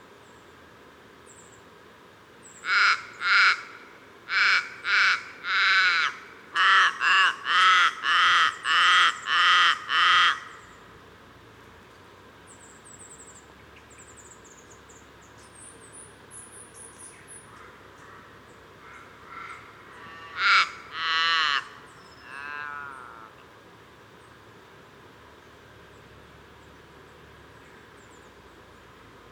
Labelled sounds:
Forest Raven (Corvus tasmanicus)
- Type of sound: call